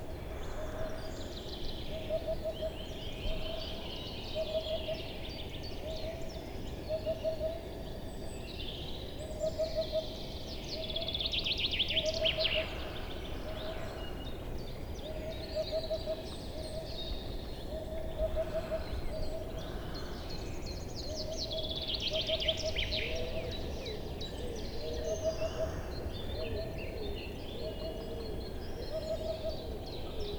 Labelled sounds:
Eurasian Hoopoe (Upupa epops)